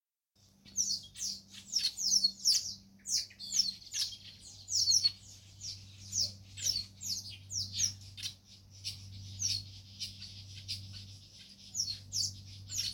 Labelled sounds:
Black-headed Weaver (Ploceus melanocephalus)
- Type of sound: song
- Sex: male
- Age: adult
- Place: Quarteira, Loulé, Faro, Portugal
- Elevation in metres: 0
- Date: 2022-04-15 18:30